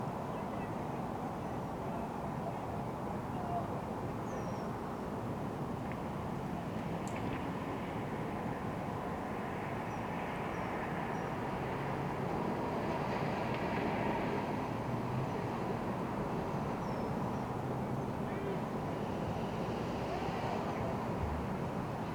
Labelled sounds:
Common Kingfisher (Alcedo atthis)
- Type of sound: call, flight call
- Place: Great Britain (near Luton), Luton, England, United Kingdom
- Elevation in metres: 170
- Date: 2021-09-21 21:43
- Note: Nocmig recording in suburban setting adjacent to farmland. High pass filter applied at 250hz. Previously a mystery recording